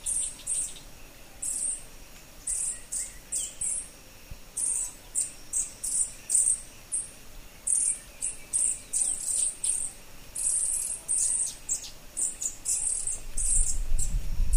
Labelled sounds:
Buzzing Flowerpecker (Dicaeum hypoleucum)
- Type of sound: call
- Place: Mts. Banahaw-San Cristobal Protected Landscape (near Liliw), Laguna, Calabarzon, Philippines
- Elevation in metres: 900
- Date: 2014-07-12 12:00